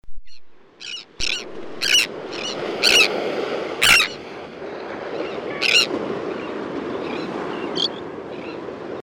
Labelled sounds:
Cabot's Tern (Thalasseus acuflavidus)
- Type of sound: call
- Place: Treasure Island, Pinellas County, Florida, United States
- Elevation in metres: 0
- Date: 2016-08-27 12:30